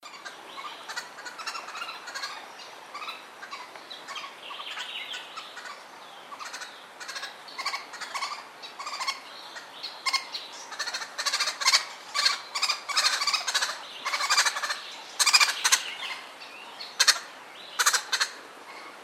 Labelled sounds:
Green Wood Hoopoe (Phoeniculus purpureus)
- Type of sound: call
- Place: Port Alfred, Western District, Eastern Cape, South Africa
- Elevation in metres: 80
- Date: 2019-04-13 11:00